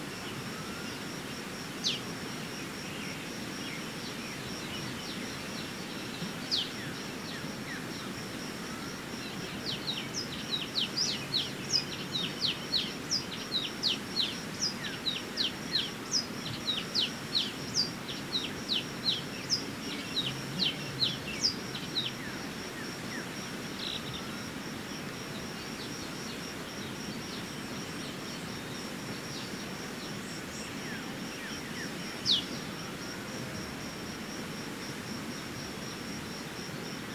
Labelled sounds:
Chestnut-bellied Seedeater (Sporophila castaneiventris)